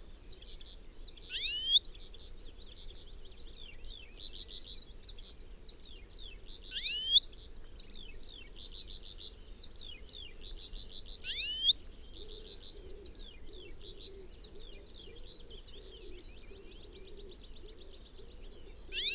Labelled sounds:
European Goldfinch (Carduelis carduelis)